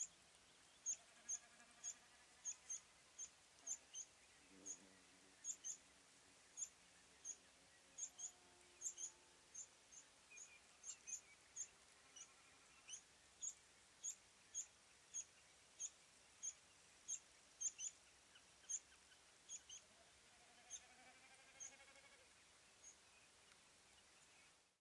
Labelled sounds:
Meadow Pipit (Anthus pratensis)